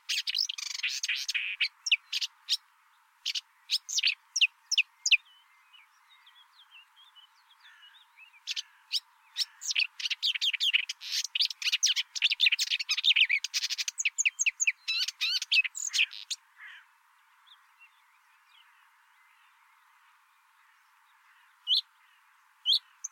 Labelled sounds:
Marsh Warbler (Acrocephalus palustris)
- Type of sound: song